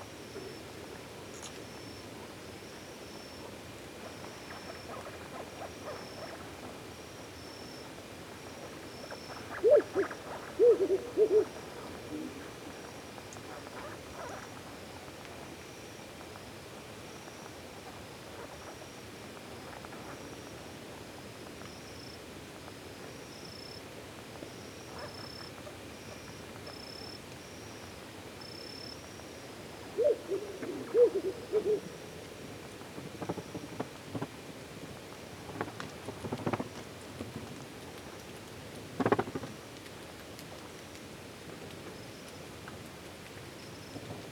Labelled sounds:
African Wood Owl (Strix woodfordii)
- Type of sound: song